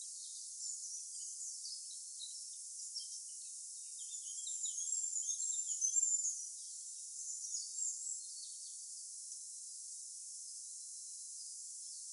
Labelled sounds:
Goldcrest (Regulus regulus)
- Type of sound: song